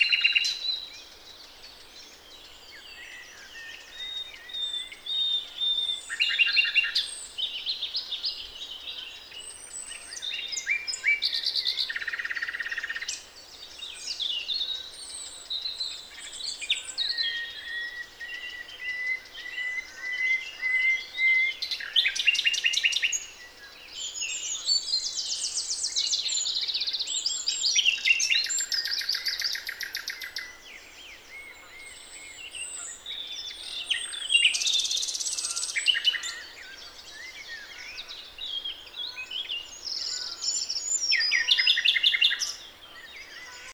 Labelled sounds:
Common Nightingale (Luscinia megarhynchos)
- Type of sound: song